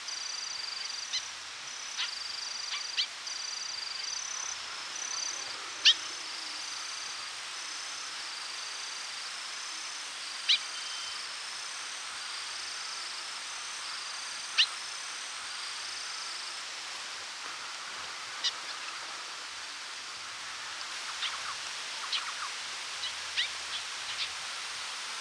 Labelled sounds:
Rusty-collared Seedeater (Sporophila collaris)
- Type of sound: call
- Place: Fazenda Rio Negro, Rio Negro, Aquidauana, Mato Grosso do Sul, Brazil
- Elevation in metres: 115
- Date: 1999-06-01 8:30